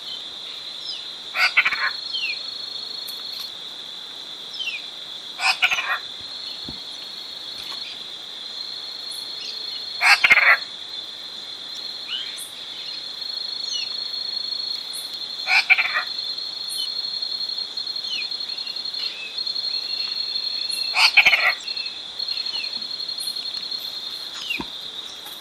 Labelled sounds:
Squirrel Cuckoo (Piaya cayana)
- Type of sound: call